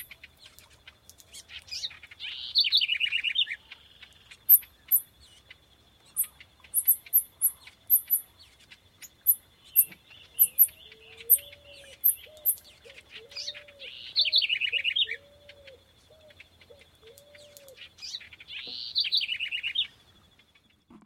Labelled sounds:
House Wren (Troglodytes aedon)